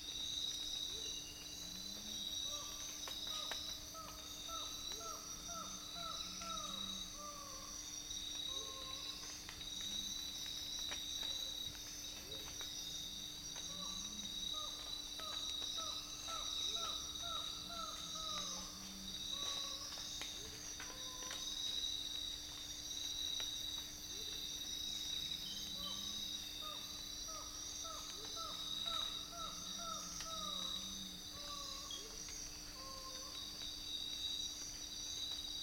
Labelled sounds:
Slaty-backed Forest Falcon (Micrastur mirandollei)
- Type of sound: song